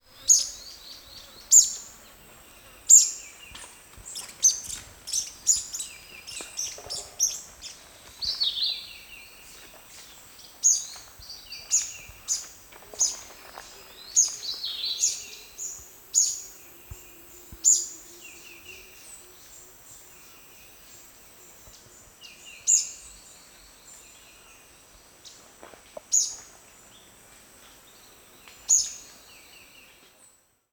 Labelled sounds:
Yellow-margined Flatbill (Tolmomyias flavotectus)
- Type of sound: call
- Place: Pipeline Road (Camino del Oleoducto), after entrance gate; Colon Province, Panama
- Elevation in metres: 70
- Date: 2010-03-08 08:00